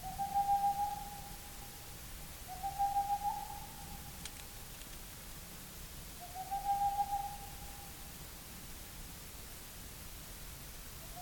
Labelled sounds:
Boreal Owl (Aegolius funereus)
- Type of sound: song